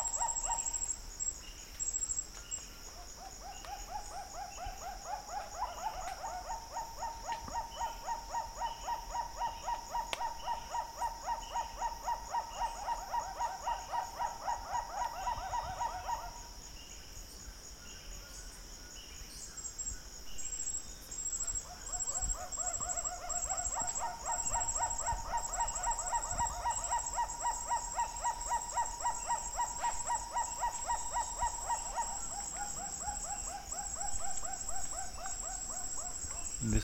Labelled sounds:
Black-tailed Trogon (Trogon melanurus)
- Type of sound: song